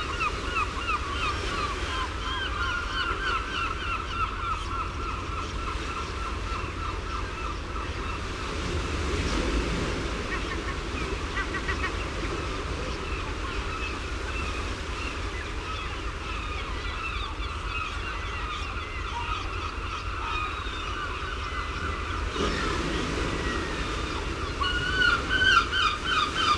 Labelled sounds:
Common House Martin (Delichon urbicum)